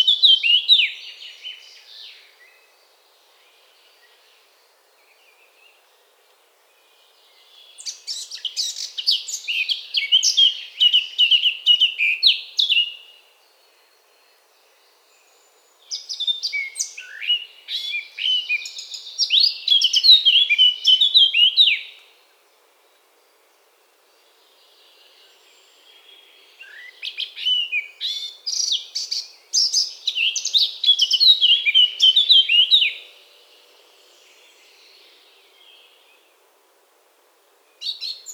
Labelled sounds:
Eurasian Blackcap (Sylvia atricapilla)
- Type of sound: song